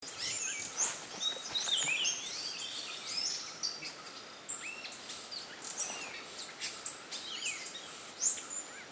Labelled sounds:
Violaceous Euphonia (Euphonia violacea)
- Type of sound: song
- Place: Porto Franco, Maranhão Ecopousada Brasil, Brazil
- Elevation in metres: 280
- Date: 2022-12-01 8:34